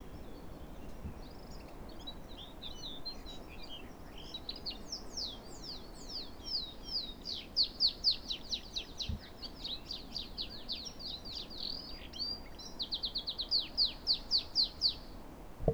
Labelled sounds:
Atlantic Canary (Serinus canaria)
- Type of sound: song
- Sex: male
- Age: adult
- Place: Santo António, Portugal
- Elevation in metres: 20
- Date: 2023-03-25 10:29